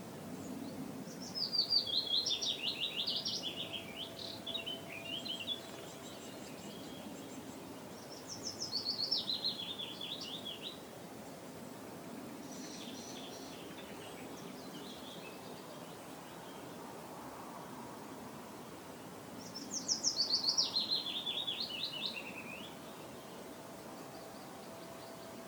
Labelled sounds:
Willow Warbler (Phylloscopus trochilus)
- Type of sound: song